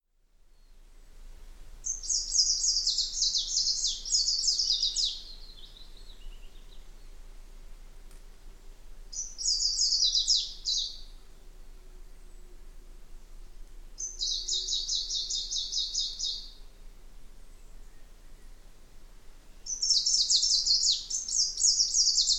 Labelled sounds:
Greenish Warbler (Phylloscopus trochiloides)
- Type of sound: song
- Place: Karlsvik, Obbola, Västerbottens län, Sweden
- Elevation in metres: 0
- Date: 2020-07-09 21:30